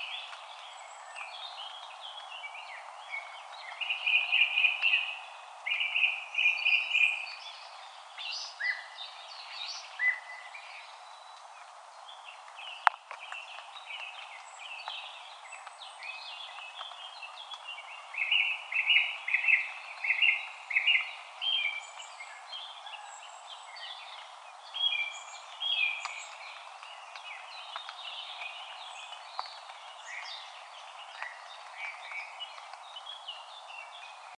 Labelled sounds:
Song Thrush (Turdus philomelos)
- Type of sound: song